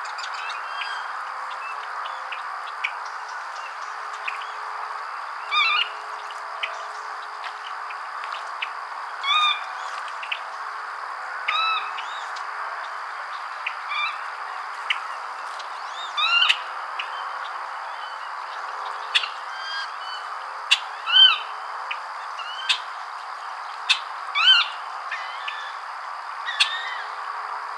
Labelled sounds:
Sora (Porzana carolina)
- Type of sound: call